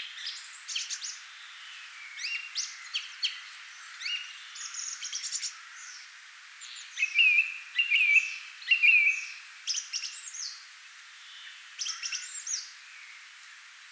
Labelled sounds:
Song Thrush (Turdus philomelos)
- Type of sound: song